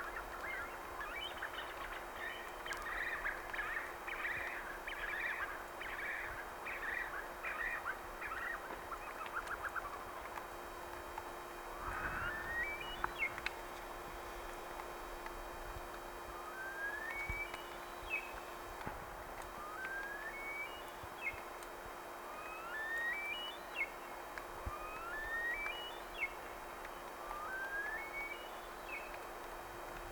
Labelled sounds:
Caucasian Snowcock (Tetraogallus caucasicus)
- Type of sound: song